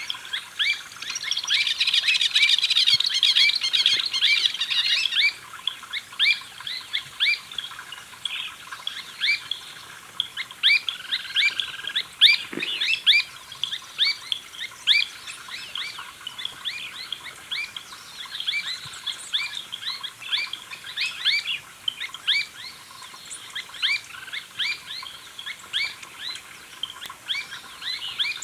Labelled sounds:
Azara's Spinetail (Synallaxis azarae)